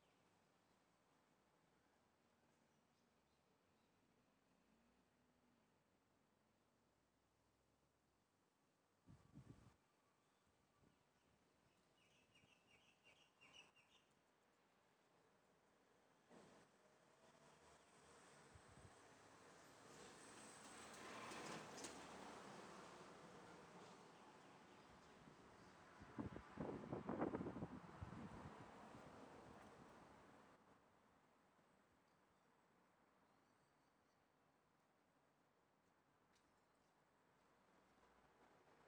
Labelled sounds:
Common Myna (Acridotheres tristis)
- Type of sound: song